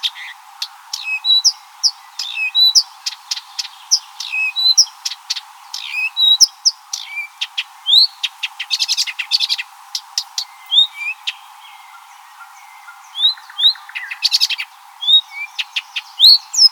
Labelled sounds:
Blyth's Reed Warbler (Acrocephalus dumetorum)
- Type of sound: song